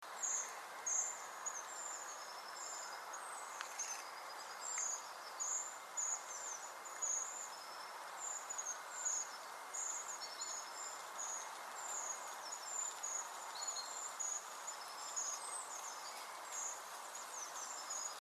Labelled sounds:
Eurasian Treecreeper (Certhia familiaris)
- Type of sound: call, conflict call
- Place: Heiligenberg (Heidelberg), Karlsruhe, Baden-Württemberg, Germany
- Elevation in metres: 440
- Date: 2019-02-18 11:26